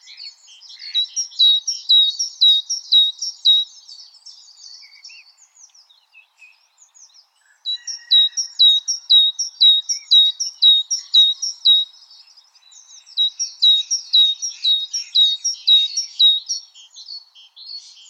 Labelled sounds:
Great Tit (Parus major)
- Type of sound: song